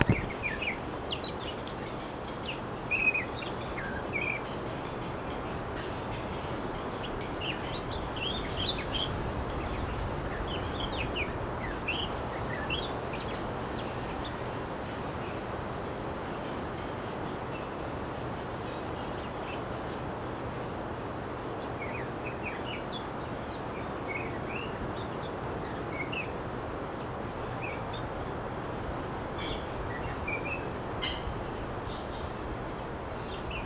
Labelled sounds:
Seychelles Warbler (Acrocephalus sechellensis)
- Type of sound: song, subsong
- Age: adult
- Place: Cousin Island Special Reserve, Seychelles
- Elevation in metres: 20
- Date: 2022-02-21 15:00
- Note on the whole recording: subadult, 2CY. Olympus LS-12